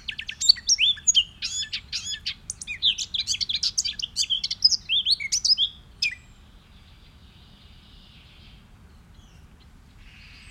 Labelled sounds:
Eurasian Blackcap (Sylvia atricapilla)
- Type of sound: song